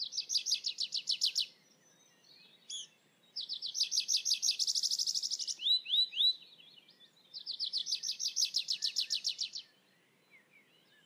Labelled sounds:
Tree Pipit (Anthus trivialis)
- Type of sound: song
- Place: Oder-Spree (near Spreenhagen), Brandenburg, Germany
- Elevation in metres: 40
- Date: 2022-05-15 04:58